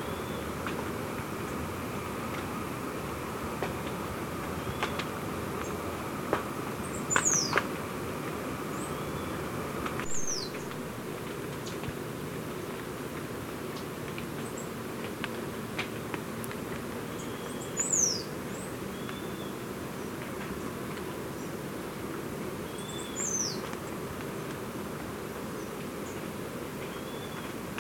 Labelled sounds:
Yellow-throated Tanager (Iridosornis analis)
- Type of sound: song